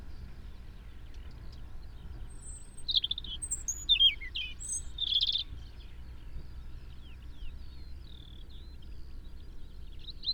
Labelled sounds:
European Robin (Erithacus rubecula)
- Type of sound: song
- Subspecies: melophilus
- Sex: male
- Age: adult
- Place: Ryedale District (near West Lutton), North Yorkshire, England, United Kingdom
- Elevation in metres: 90
- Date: 2023-02-23 07:06